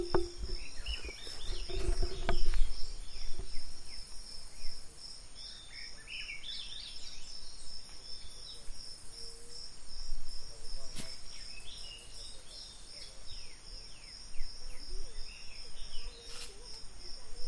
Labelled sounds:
Purple Honeycreeper (Cyanerpes caeruleus)
- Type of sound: call
- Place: vereda Pajonal, Anorí, Antioquia, Colombia
- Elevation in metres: 1300
- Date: 2016-04-07 08:00